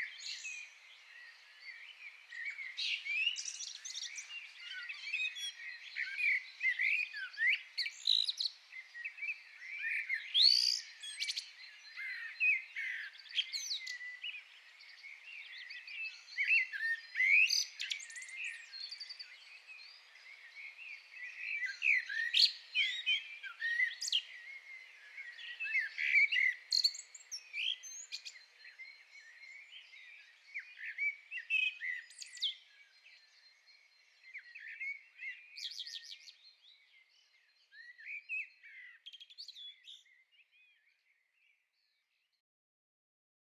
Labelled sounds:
Common Blackbird (Turdus merula)